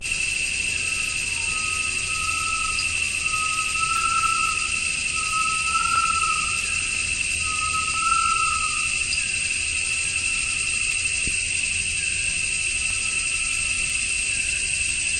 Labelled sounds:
Great Tinamou (Tinamus major)
- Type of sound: song
- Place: La Selva, Sarapiqui, Heredia, Costa Rica
- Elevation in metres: 100